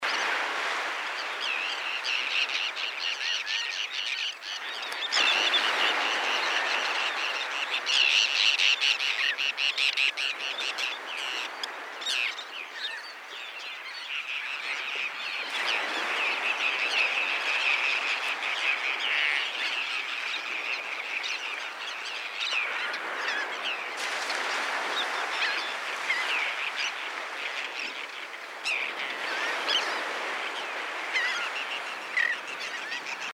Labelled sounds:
Forster's Tern (Sterna forsteri)
- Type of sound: call
- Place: Constance Beach, Cameron Parish, Louisiana, United States
- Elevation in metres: 0
- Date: 2015-04-20 10:00
- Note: Natural vocalizations from a group of birds flying over the beach